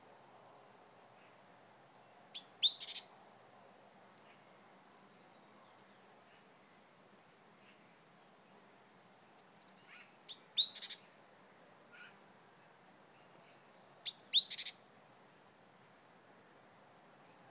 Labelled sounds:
Great Tit (Parus major)
- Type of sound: call